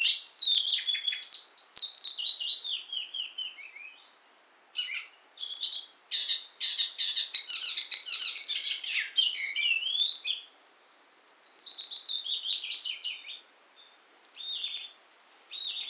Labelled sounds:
Icterine Warbler (Hippolais icterina)